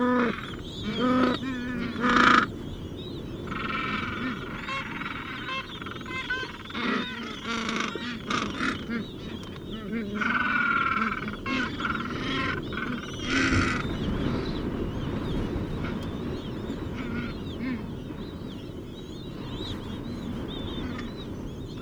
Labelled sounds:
Gentoo Penguin (Pygoscelis papua)
- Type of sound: call